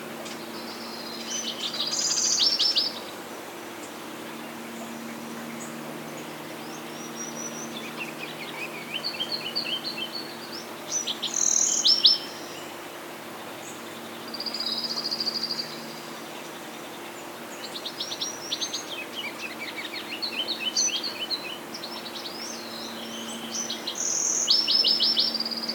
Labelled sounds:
Bewick's Wren (Thryomanes bewickii)
- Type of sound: song
- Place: Walnut Creek Park, San Dimas, Los Angeles County, California, United States
- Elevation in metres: 180
- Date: 2020-02-24 09:10
- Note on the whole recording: Two Bewick's wrens singing in a canyon along a creek. Equipment: Sony PCM-M10 and a Sennheiser ME67